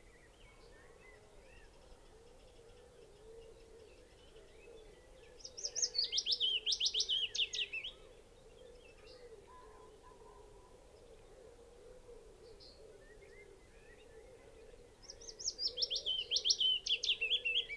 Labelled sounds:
Willow Warbler (Phylloscopus trochilus)
- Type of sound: song